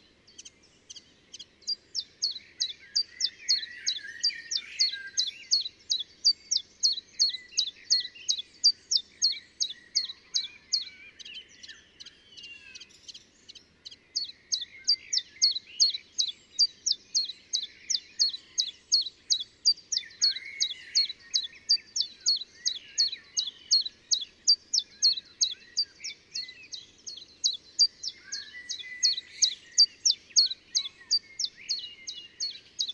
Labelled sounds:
Common Chiffchaff (Phylloscopus collybita)
- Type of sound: song